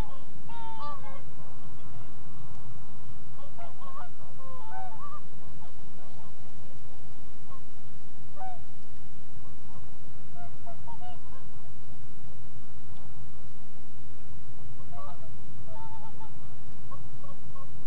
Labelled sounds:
Whooper Swan (Cygnus cygnus)
- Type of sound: nocturnal flight call